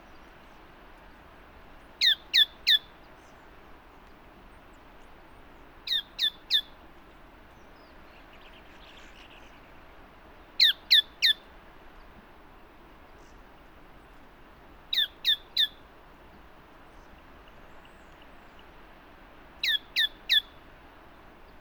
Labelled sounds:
Tschudi's Tapaculo (Scytalopus acutirostris)
- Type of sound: call